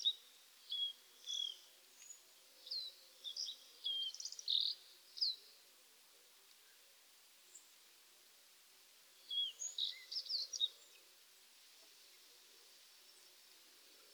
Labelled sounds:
Black-faced Bunting (Emberiza spodocephala)
- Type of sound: song